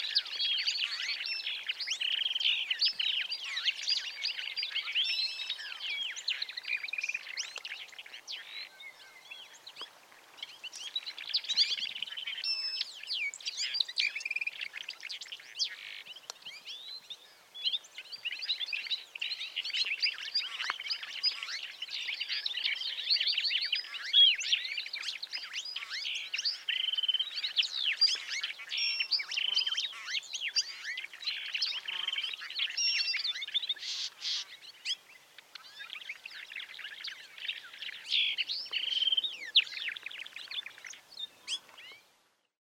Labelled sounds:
Black-headed Canary (Serinus alario)
- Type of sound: song